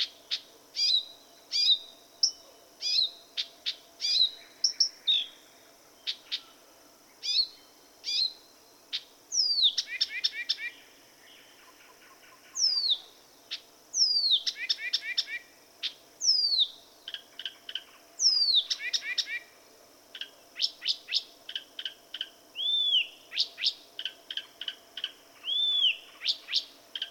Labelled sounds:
Blyth's Reed Warbler (Acrocephalus dumetorum)